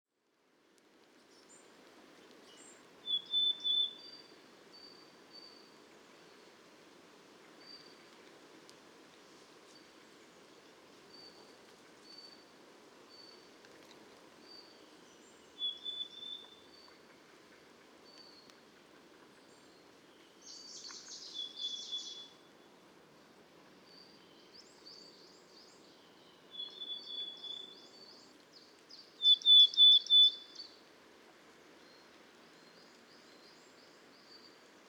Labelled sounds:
Caspian Tit (Poecile hyrcanus)
- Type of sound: song
- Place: Roodbarak, Iran
- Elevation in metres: 1400
- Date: 2017-04-15 10:27